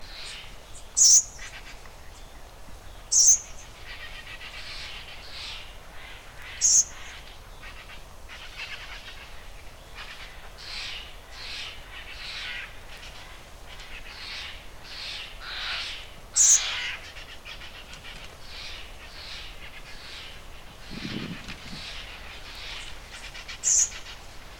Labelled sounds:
Golden-browed Warbler (Basileuterus belli)
- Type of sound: call
- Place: Cerro San Felipe (La Cumbre), Oaxaca, Mexico
- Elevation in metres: 2600
- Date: 2001-03-21 09:00
- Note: ID certainty 100%. (Archiv. tape 125 side A track 45 seq. A)